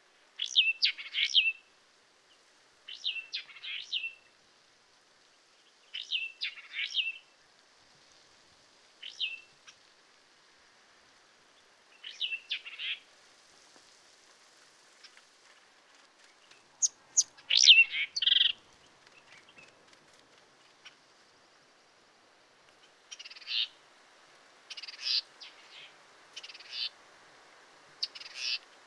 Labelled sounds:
White-winged Black Tit (Melaniparus leucomelas)
- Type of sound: song
- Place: Minyanya plain, North-western province, Zambia
- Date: 2019-09-25 10:00